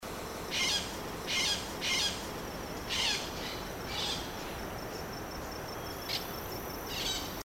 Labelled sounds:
Bronze-winged Parrot (Pionus chalcopterus)
- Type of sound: call, flight call
- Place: Brisas, Colombia
- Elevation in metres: 1400
- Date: 2021-04-11 17:00